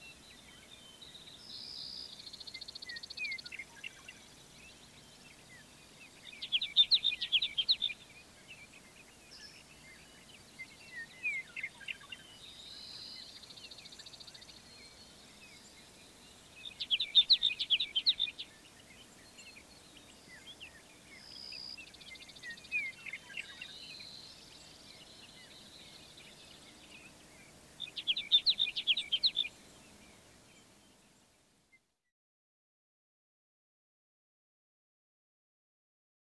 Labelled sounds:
Sagebrush Sparrow (Artemisiospiza nevadensis)
- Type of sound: song